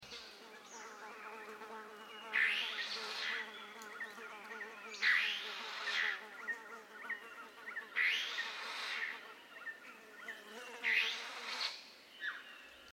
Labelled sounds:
Great Bowerbird (Chlamydera nuchalis)
- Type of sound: call
- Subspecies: nuchalis
- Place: Kakadu National Park (near Kakadu), Northern Territory, Australia
- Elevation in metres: 80
- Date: 2012-09-05 09:30